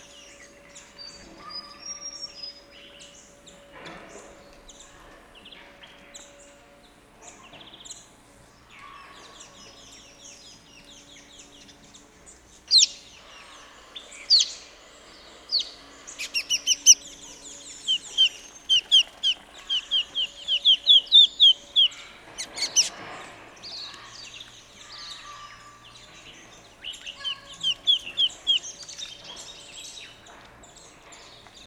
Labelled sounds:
Black-headed Honeyeater (Melithreptus affinis)
- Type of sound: call